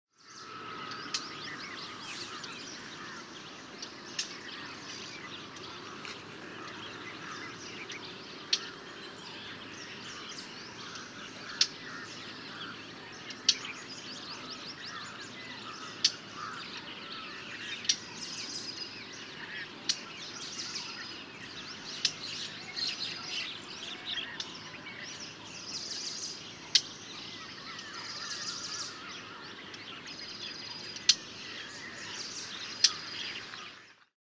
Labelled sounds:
Blyth's Reed Warbler (Acrocephalus dumetorum)